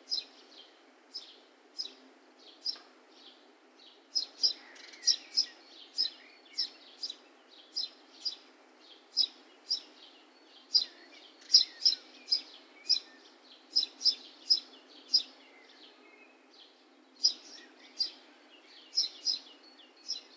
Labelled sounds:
House Sparrow (Passer domesticus)